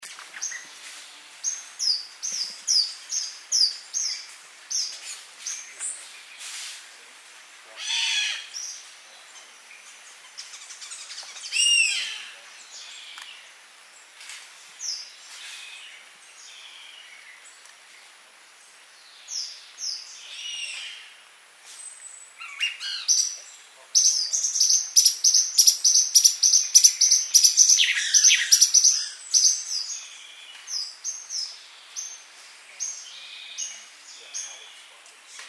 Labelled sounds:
Brownish Elaenia (Elaenia pelzelni)
- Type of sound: call
- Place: Careiro, Amazonas, Brazil
- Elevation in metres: 10
- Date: 2015-09-16 12:00
- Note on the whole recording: Natural interaction vocalizations from 2-3 birds (one of which was probably the same as in XC287412 ) that were 2-3m up in edge of Cecropia on river island where ground was recently exposed